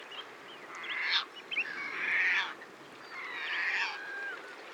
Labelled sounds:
Caspian Tern (Hydroprogne caspia)
- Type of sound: flight call
- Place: Zavkhan, Uvs, Mongolia
- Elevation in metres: 1100
- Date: 2022-09-05 18:30